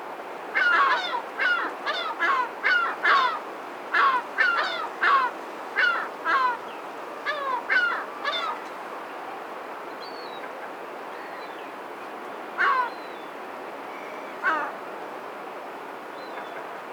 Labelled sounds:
Kelp Gull (Larus dominicanus)
- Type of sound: call